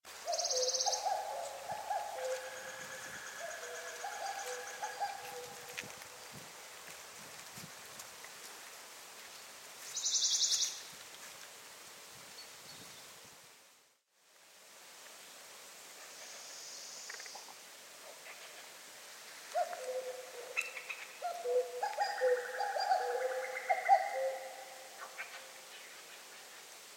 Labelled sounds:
Common Cuckoo (Cuculus canorus)
- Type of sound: call, song
- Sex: female, male
- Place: Quinçay, Vienne, Poitou-Charentes, France
- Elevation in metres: 140
- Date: 2010-04-19 13:30